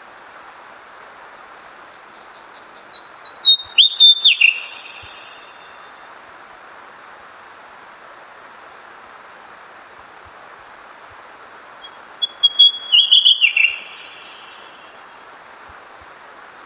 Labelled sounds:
Grey-bellied Tesia (Tesia cyaniventer)
- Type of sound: song